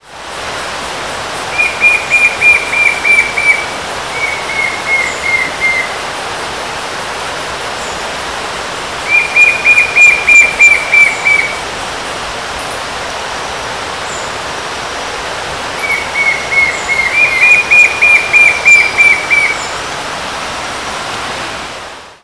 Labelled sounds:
White-shouldered Fire-eye (Pyriglena leucoptera)
- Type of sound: song
- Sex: male
- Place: São Francisco Xavier, São José dos Campos, São Paulo state, Brazil
- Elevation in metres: 1300
- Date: 2012-02-03 17:00